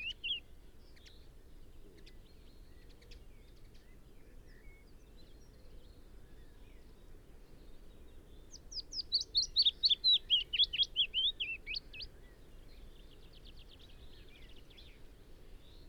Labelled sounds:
Willow Warbler (Phylloscopus trochilus)
- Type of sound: song